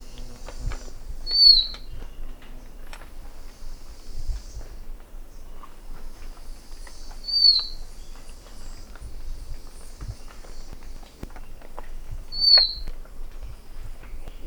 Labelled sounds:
Peruvian Antpitta (Grallaricula peruviana)
- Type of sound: song
- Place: Cabañas San Isidro, Cosanga, Napo, Ecuador
- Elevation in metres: 2100
- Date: 2014-02-12 18:30